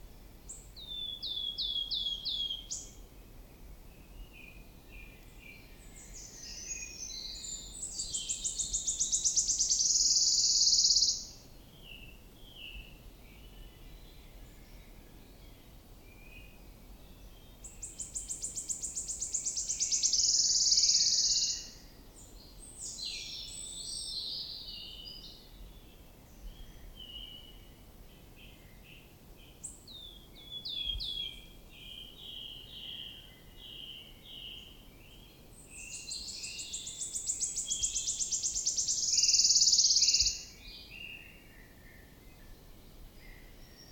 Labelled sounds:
Wood Warbler (Phylloscopus sibilatrix)
- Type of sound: song
- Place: Chevrier, Haute-Savoie, Auvergne-Rhône-Alpes, France
- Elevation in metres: 800
- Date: 2021-05-18 11:30